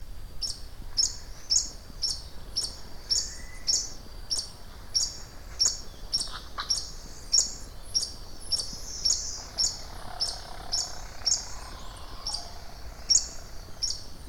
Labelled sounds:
Brown Violetear (Colibri delphinae)
- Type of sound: song
- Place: Yacambu NP, Lara 1300 -, Venezuela
- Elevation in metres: 1750
- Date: 1997-12-22 10:00